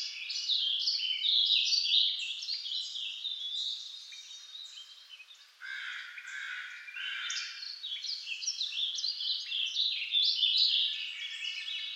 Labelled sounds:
Warbling Vireo (Vireo gilvus)
- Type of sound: song